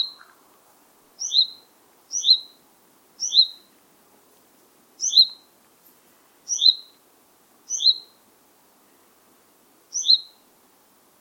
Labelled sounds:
Hutton's Vireo (Vireo huttoni)
- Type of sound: song
- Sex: male
- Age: adult
- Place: Mineral, Tehama County, California, United States
- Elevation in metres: 1500
- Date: 2019-08-01 08:30